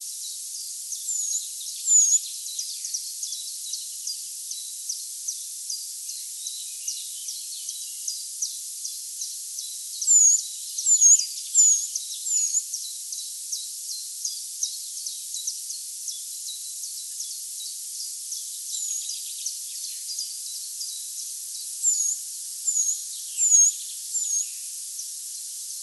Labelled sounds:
Eurasian Treecreeper (Certhia familiaris)
- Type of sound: call
- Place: Siebentischwald, Augsburg, Bavarian Swabia, Bavaria, Germany
- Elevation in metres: 500
- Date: 2014-06-06 12:30